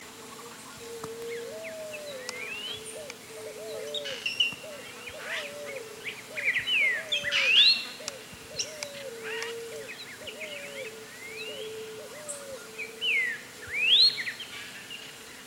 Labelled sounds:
Mourning Dove (Zenaida macroura)
- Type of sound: song
- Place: Panuco road, Sinaloa, Mexico
- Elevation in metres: 600
- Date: 2002-04-04 09:30
- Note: ID certainty 80%. (Archiv. tape 146 side A track 46 seq. A)